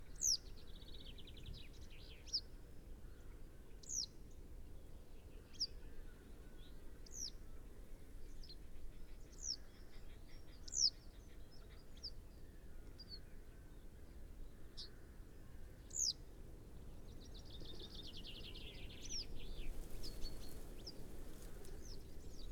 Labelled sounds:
Western Yellow Wagtail (Motacilla flava)
- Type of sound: call, song
- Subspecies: flavissima
- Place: Ryedale District, (near West Heslerton), North Yorkshire, England, United Kingdom
- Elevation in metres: 160
- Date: 2019-04-24 06:18